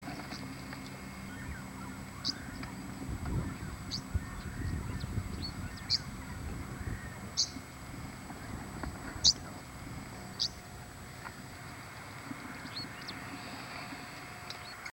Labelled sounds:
Correndera Pipit (Anthus correndera)
- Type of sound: call
- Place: Vale do Canal São Gonçalo - Rio Grande, Rio Grande do Sul, Brazil
- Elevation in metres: 0
- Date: 2007-08-05 11:23